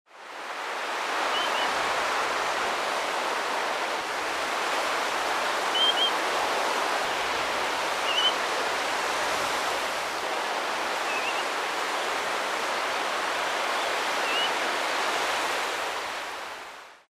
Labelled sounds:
Grey-tailed Tattler (Tringa brevipes)
- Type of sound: call
- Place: Cape Tribulation, Queensland, Australia
- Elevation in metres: 20
- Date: 2015-08-16 08:00